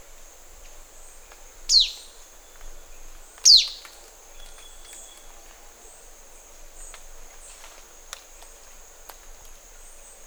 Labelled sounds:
Black-throated Antbird (Myrmophylax atrothorax)
- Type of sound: chamado